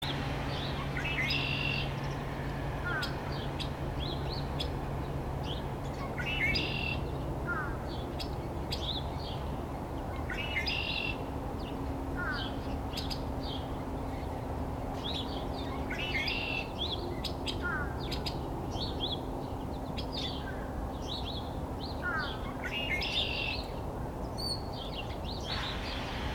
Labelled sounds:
Red-winged Blackbird (Agelaius phoeniceus)
- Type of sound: song
- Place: Oyster Bay (near Lattingtown), Nassau, New York, United States
- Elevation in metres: 10
- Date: 2015-03-12 08:00